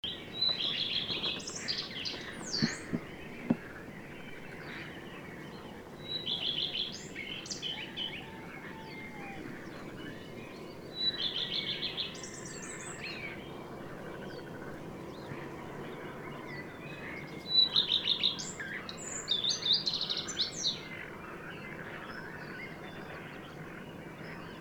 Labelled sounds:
Common Redstart (Phoenicurus phoenicurus)
- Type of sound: song
- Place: Vierhuizen, camping, Netherlands
- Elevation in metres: 0
- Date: 2011-04-25 5:25